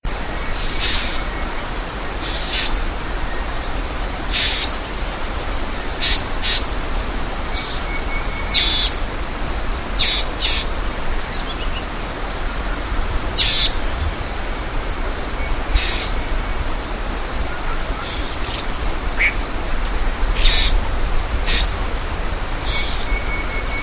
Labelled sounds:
Hair-crested Drongo (Dicrurus hottentottus)
- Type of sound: call
- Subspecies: brevirostris
- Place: Guangdong province, Nan Kun Shan, China
- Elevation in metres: 550
- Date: 2011-07-02